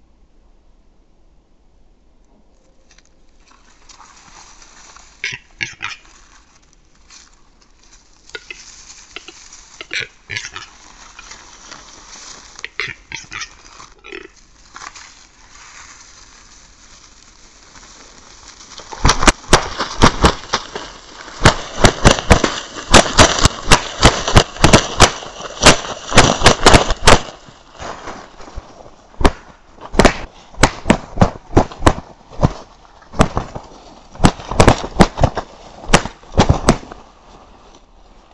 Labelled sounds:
Western Capercaillie (Tetrao urogallus)